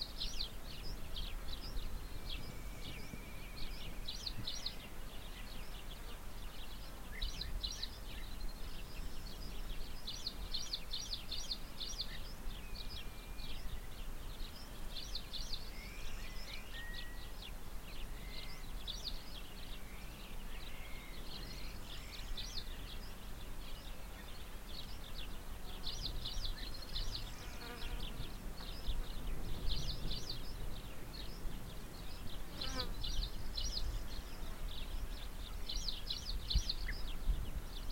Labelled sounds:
Spanish Sparrow (Passer hispaniolensis)
- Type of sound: song